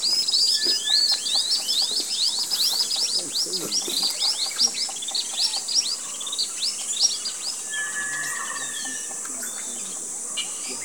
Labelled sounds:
White-throated Jacamar (Brachygalba albogularis)
- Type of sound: song
- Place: Ramal do Noca, Rio Branco, Acre, Brazil
- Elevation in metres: 200
- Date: 2018-07-31 09:30